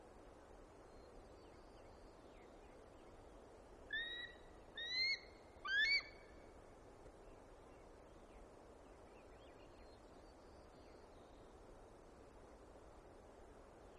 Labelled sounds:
Bald Eagle (Haliaeetus leucocephalus)
- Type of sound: call
- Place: Walker Lake Swan Island, Alaska, United States
- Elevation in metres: 218
- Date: 2014-06-16